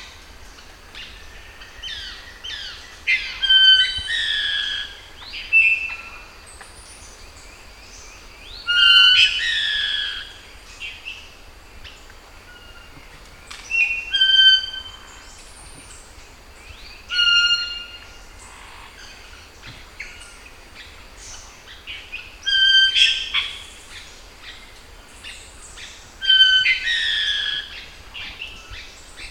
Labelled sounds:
Black-headed Parrot (Pionites melanocephalus)
- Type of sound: call